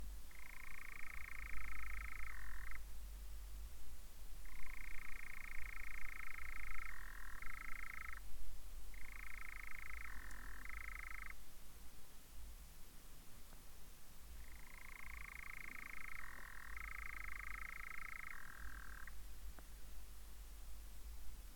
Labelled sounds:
European Nightjar (Caprimulgus europaeus)
- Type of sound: song
- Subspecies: europaeus
- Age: adult
- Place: Falkenberg, Halland County, Sweden
- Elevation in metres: 190
- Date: 2022-07-17 23:00